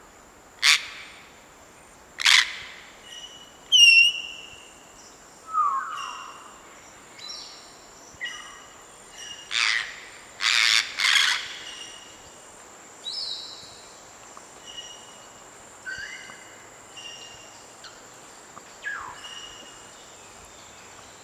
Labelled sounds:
Grey Parrot (Psittacus erithacus)
- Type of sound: flight call
- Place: Santo Antonio, Principe, Sao Tome
- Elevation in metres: 110
- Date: 2016-07-25 16:44